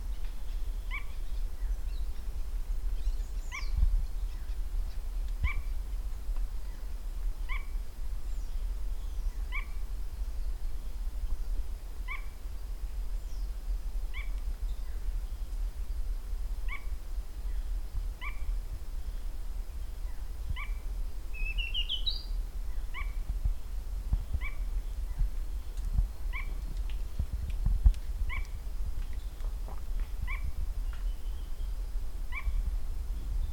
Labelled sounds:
Rufous-vented Tapaculo (Scytalopus femoralis)
- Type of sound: call